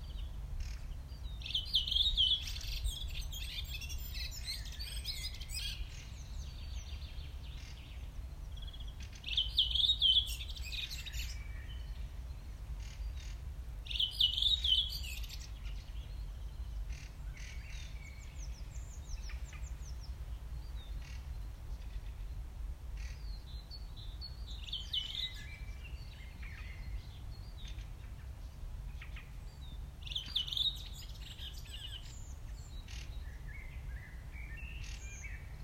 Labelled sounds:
Redwing (Turdus iliacus)
- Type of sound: song